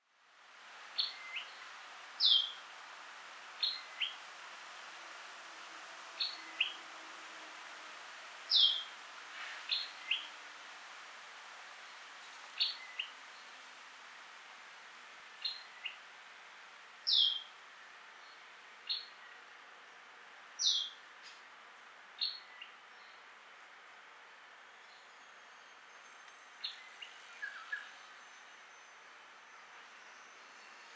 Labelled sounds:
Ashy Tailorbird (Orthotomus ruficeps)
- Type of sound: call
- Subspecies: cineraceus
- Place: Singapore Gardens by the Bay, Singapore
- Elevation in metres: 10
- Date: 2022-06-29 12:00